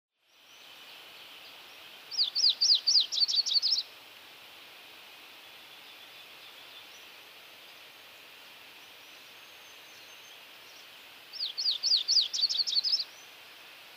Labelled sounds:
Audubon's Warbler (Setophaga auduboni)
- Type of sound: song
- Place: Grand Teton National Park, Lupine Meadows Trail, Teton County, Wyoming, United States
- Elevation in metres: 2100
- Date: 2015-06-02 10:20